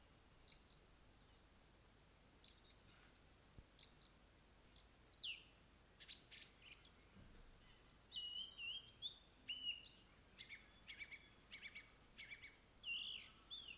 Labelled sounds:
Song Thrush (Turdus philomelos)
- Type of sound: song